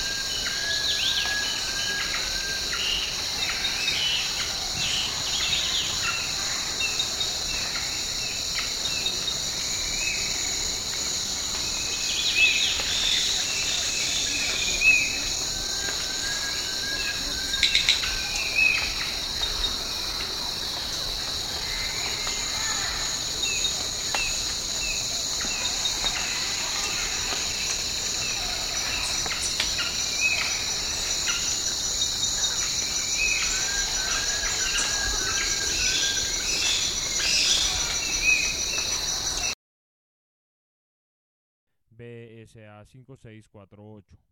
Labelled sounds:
Fasciated Antshrike (Cymbilaimus lineatus)